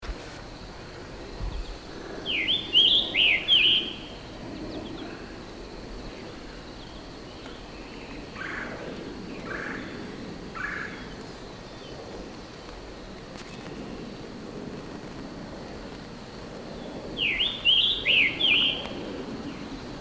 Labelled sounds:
Scarlet Tanager (Piranga olivacea)
- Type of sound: song
- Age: adult
- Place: Suffield, Hartford County, Connecticut, United States
- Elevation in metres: 80
- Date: 2021-06-05 06:00
- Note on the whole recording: Bird singing from top of a grove of oak trees, 15m up, probably male, but not seen